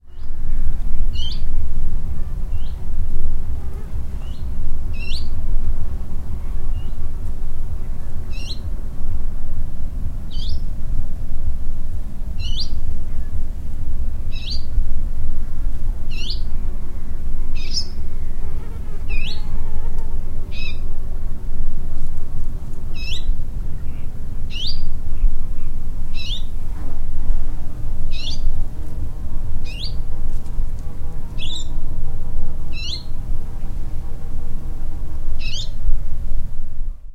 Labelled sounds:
Willow Warbler (Phylloscopus trochilus)
- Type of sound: call
- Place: Camargue, Piémanson, France
- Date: 2012-09-11
- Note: a 1st year bird ; another willow W. (not seen) in the background